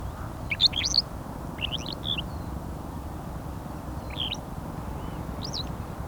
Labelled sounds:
Tibetan Lark (Melanocorypha maxima)
- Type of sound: call
- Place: Haixi, Qinghai, China
- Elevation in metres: 3100
- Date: 2013-06-06 08:00
- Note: Chaka Lake